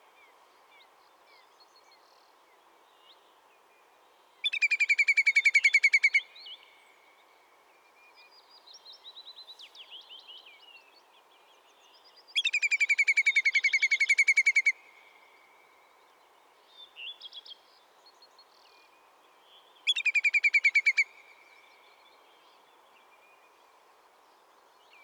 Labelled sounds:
Eurasian Whimbrel (Numenius phaeopus)